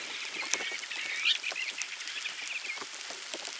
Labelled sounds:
Booted Warbler (Iduna caligata)
- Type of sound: call, song
- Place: Kandiküla, Tartu City, Tartu maakond, Estonia
- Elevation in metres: 60
- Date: 2020-07-05 05:00